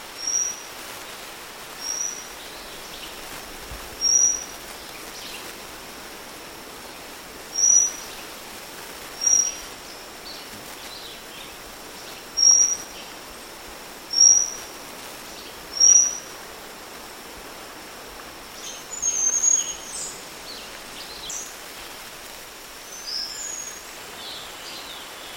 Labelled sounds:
Tanimbar Flycatcher (Ficedula riedeli)
- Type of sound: call, song
- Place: Yamdena, West Maluku Tenggara, Maluku, Indonesia
- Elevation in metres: 90
- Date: 2014-10-20 16:00